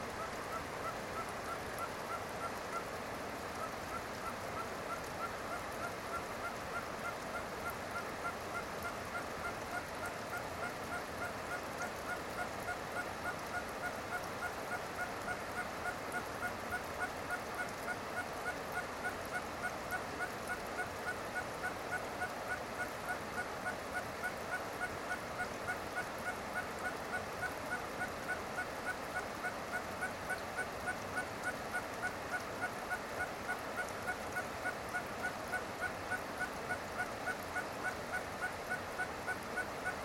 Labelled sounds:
Large-footed Tapaculo (Scytalopus macropus)
- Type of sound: song
- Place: Bosque Unchog, Huanuco, Peru
- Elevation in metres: 3456
- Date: 2011-07-09 9:56
- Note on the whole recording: After playback. Distance to mic. 8m, in open 0.5m above ground in low veg. Had previously sung naturally. Bad river noise